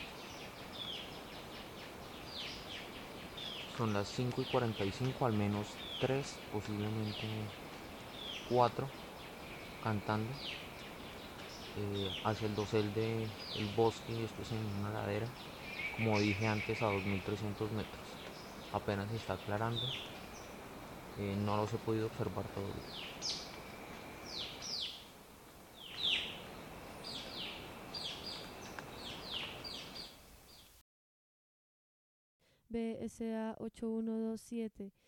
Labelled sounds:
White-capped Tanager (Sericossypha albocristata)